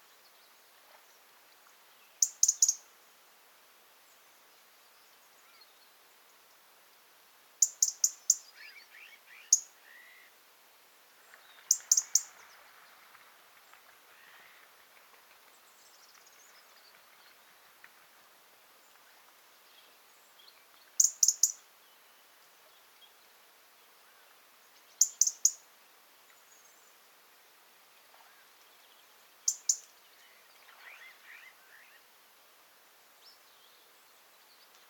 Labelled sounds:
European Robin (Erithacus rubecula)
- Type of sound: call